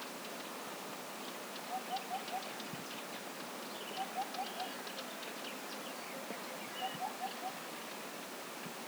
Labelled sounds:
Eurasian Hoopoe (Upupa epops)
- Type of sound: song
- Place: Bou Moussi, Tata Province, Souss-Massa, Morocco
- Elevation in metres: 500
- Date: 2024-03-06 09:00
- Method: in the hand